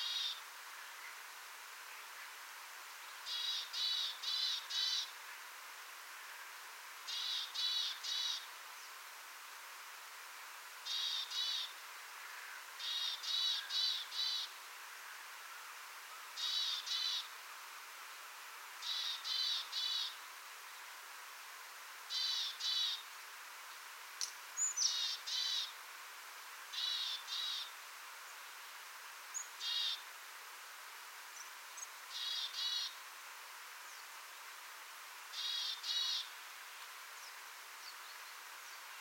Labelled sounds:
Willow Tit (Poecile montanus)
- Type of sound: call